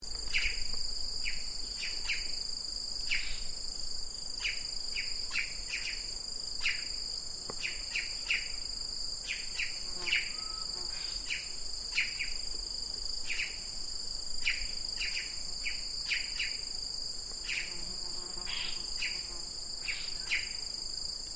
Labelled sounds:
White-lined Antbird (Myrmoborus lophotes)
- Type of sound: call
- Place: Peru Manu Learning Center, Madre de Dios, Peru
- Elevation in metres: 500
- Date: 2011-06-07 11:02